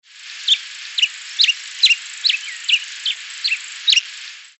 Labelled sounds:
White-lined Tanager (Tachyphonus rufus)
- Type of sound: song
- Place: Isla Apipe, Corrientes, Argentina
- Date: 1999-10-12